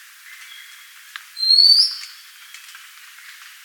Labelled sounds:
Spot-throat (Modulatrix stictigula)
- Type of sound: call
- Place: Dibililo camp, Mafwemiro forest, Mpwapwa, Dodoma Region, Tanzania
- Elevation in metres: 1972
- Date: 2019-06-03 08:01